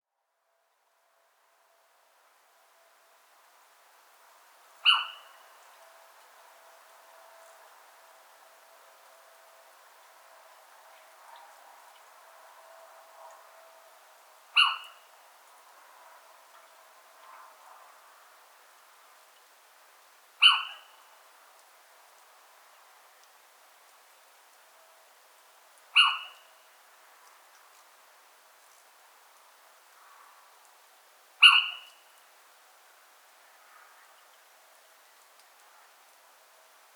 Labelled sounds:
Little Owl (Athene noctua)
- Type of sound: call
- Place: Ida Gerhard, Netherlands
- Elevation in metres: 10
- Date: 2021-09-17 01:44